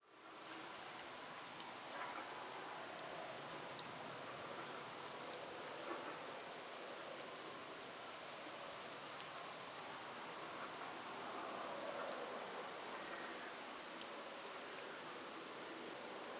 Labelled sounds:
Common Firecrest (Regulus ignicapilla)
- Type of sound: alarm call?
- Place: Marnaves, Tarn, Occitanie, France
- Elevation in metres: 240
- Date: 2016-12-11 17:00
- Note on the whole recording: Pishing used. High-pass filtered (1000Hz, 6dB)